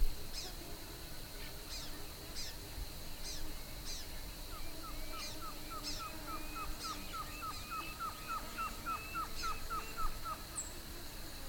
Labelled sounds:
Green-backed Trogon (Trogon viridis)